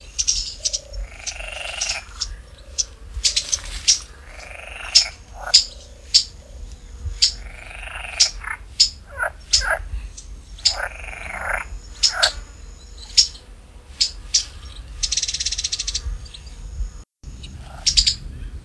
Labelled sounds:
Cetti's Warbler (Cettia cetti)
- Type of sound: alarm call
- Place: Osa river, Orbetello, Italy
- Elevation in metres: 0
- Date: 2004-06-28 07:00